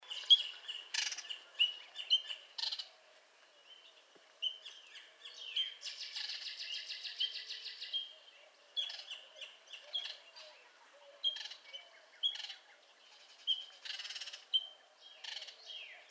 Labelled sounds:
Streak-backed Oriole (Icterus pustulatus)
- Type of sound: song
- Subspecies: microstictus
- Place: Alamos, Sonora, Mexico
- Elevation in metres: 400
- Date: 2018-07-21 18:56
- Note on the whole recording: starts out with pattern like dawn song, then became mostly just calling with the high ink/chert, then a bit more call and rattle like dawn song; Rancho El Palmar road